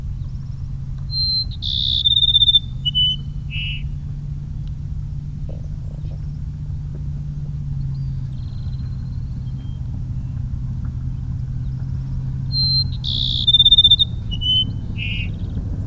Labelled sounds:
Cassin's Sparrow (Peucaea cassinii)
- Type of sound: song
- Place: Green Valley, Pima County, Arizona, United States
- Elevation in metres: 1000
- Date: 2018-08-14 07:00